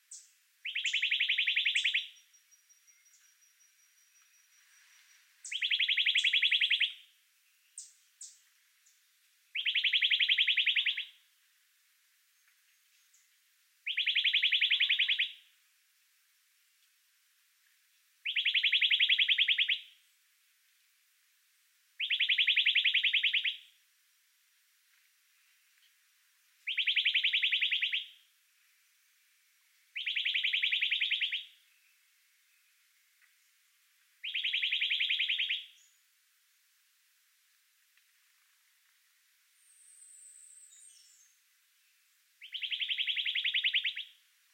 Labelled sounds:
Jamaican Vireo (Vireo modestus)
- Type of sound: song
- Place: Ecclesdown Rd, Jamaica
- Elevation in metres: 300
- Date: 2016-03-09 14:00